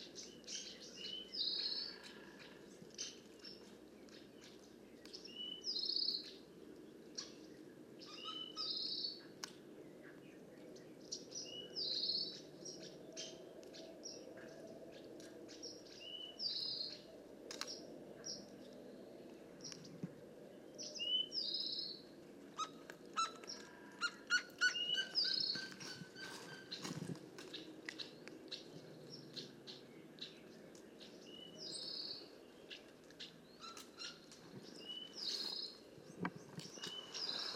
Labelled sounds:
Ladder-backed Woodpecker (Dryobates scalaris)